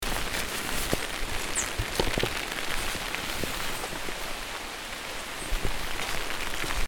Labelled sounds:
Fulvous-headed Brushfinch (Atlapetes fulviceps)
- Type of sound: call
- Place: Abajo de Aguada del Tigre, PN Calilegua, Jujuy, Argentina
- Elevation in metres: 1300
- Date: 2013-01-25